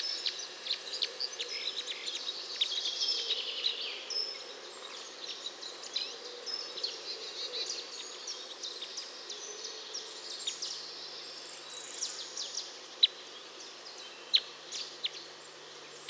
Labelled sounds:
Red Crossbill (Loxia curvirostra)